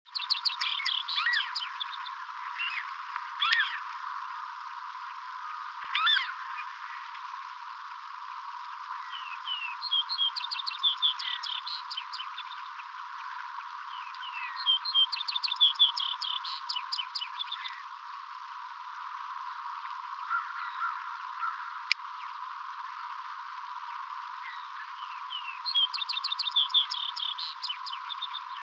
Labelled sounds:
Franklin's Gull (Leucophaeus pipixcan)
- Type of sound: call
- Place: Martensville, Saskatchewan, Canada
- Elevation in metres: 480
- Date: 2009-05-05 07:00